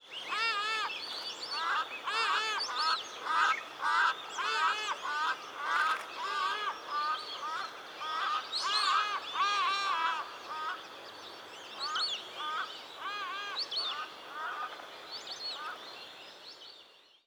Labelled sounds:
Hadada Ibis (Bostrychia hagedash)
- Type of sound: flight call
- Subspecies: brevirostris
- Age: adult
- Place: Nyarutarama Lake, Kigali City, Rwanda
- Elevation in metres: 1400
- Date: 2023-07-23 08:00